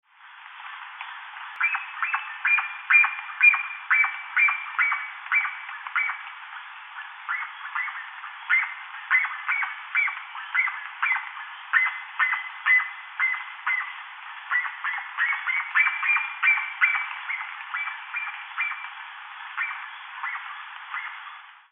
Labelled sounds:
Cauca Guan (Penelope perspicax)
- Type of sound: call
- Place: SFF Otun-Quimbaya, Risaralda, Colombia
- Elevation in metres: 1880
- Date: 2014-02-11 15:30